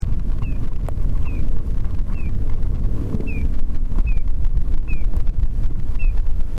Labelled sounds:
Eurasian Dotterel (Charadrius morinellus)
- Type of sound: flight call
- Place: Ringingen, Schwäbische Alb, Baden-Württemberg, Germany
- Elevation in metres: 830
- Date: 2011-08-26 9:45
- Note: migrating juvenile bird looking for a stopover place